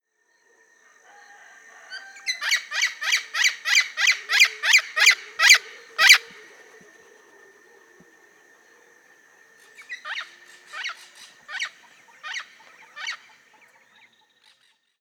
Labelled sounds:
Red-lored Amazon (Amazona autumnalis)
- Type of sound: call
- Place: Mariato District (near Cascajilloso), Provincia de Veraguas, Panama
- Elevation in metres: 10
- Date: 2020-03-13 06:30
- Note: MixPre 3 II / SennheiserME66-K6 ; High Pass Filter 200Hz 6db